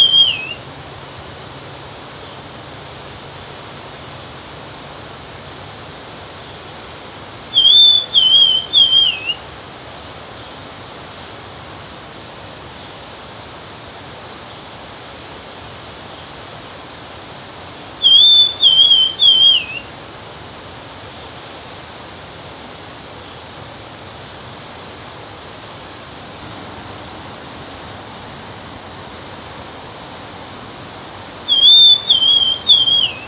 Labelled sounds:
Grey-headed Babbler (Stachyris poliocephala)
- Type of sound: song